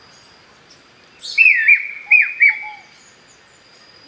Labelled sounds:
Buff-throated Woodcreeper (Xiphorhynchus guttatus)
- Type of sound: call
- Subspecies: guttatoides
- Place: Reserva do Setor Sítio de Recreio Caraíbas-Goiânia, Goiás, Brazil
- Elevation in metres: 750
- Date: 2022-02-18 7:49